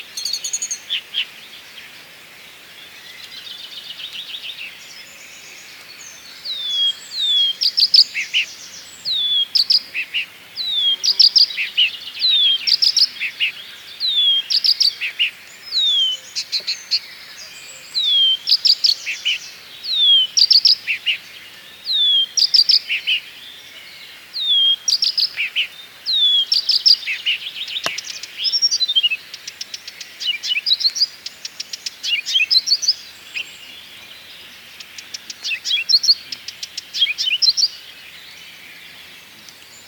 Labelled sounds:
Blyth's Reed Warbler (Acrocephalus dumetorum)
- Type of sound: song